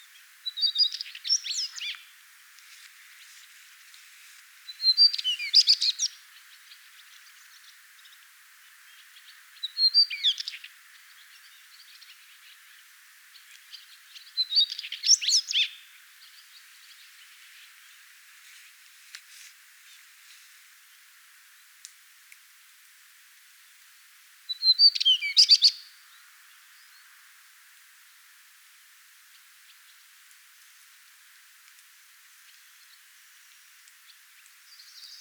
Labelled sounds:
Daurian Redstart (Phoenicurus auroreus)
- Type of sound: song
- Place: Rechka Mishiha village at Baikal Ringing Station, Tankhoy, Irkutsk, Russian Federation
- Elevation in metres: 461
- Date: 2018-05-27 17:57
- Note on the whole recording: Volume increase and high pass using Audacity. Also, have cut section away